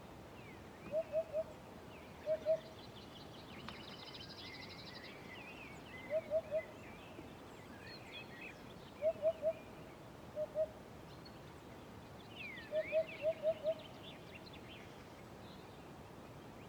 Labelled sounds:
Eurasian Hoopoe (Upupa epops)
- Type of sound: song